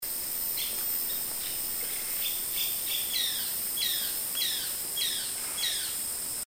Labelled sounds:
Ochre-bellied Flycatcher (Mionectes oleagineus)
- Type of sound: song
- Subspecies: oleagineus
- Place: Bosque de los Carpinteros - San Jorge/Morelia, Caquetá, Colombia
- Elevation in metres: 260
- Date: 2021-03-14 13:00